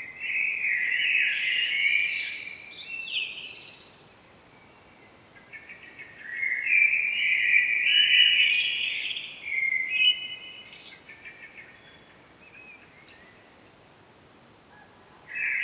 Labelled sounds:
Common Blackbird (Turdus merula)